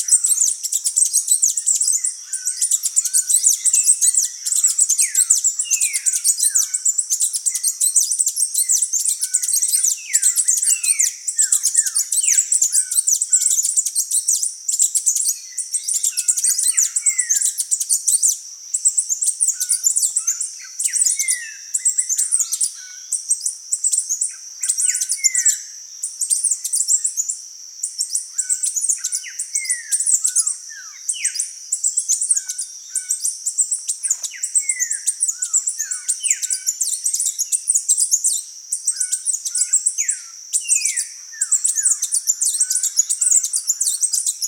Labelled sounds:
Pearly-breasted Conebill (Conirostrum margaritae)
- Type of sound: song